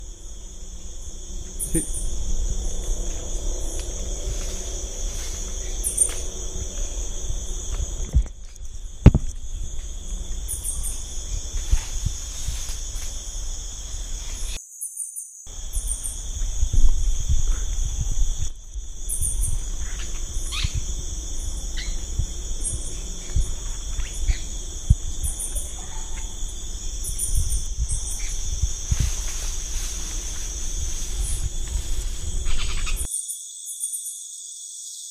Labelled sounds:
White-bellied Dacnis (Dacnis albiventris)
- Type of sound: call?
- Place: Puerto Almendra, Loreto, Peru
- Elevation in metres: 0
- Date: 2006-10-10 14:30
- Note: 99% certainty. A pair of birds was seen very well. They were constantly together and when this recording was made, it was only them together with two Turdus swainsoni and lawrencii. No other birds present in this very open tree that could possibly make these calls. A very great bird!